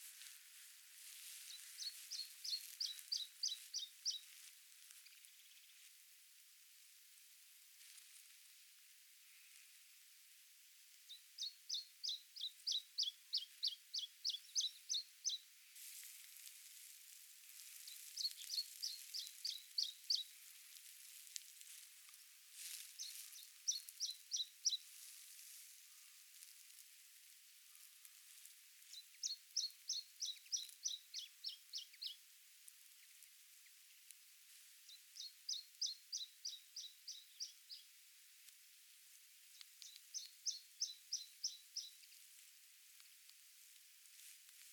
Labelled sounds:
Common Chiffchaff (Phylloscopus collybita)
- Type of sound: aberrant, song
- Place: Tønder, Tønder Municipality, Region of Southern Denmark, Denmark
- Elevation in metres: 0
- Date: 2021-04-17 11:00
- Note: A-typical song